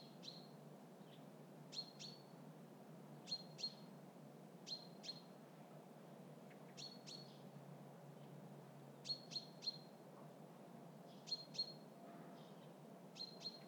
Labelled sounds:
Common Chaffinch (Fringilla coelebs)
- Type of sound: call